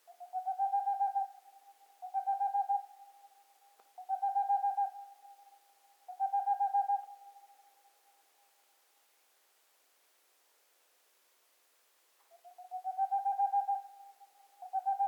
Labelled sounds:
Boreal Owl (Aegolius funereus)
- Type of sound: song